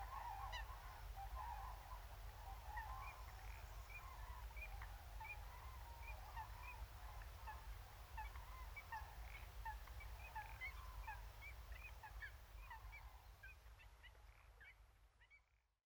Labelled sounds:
Common Crane (Grus grus)
- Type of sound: flight call